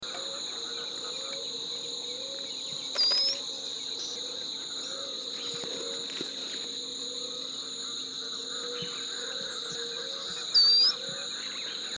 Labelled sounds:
Mishana Tyrannulet (Zimmerius villarejoi)
- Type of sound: call
- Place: Near Tarapoto, San Martin, Peru
- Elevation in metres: 320
- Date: 2013-09-19 08:42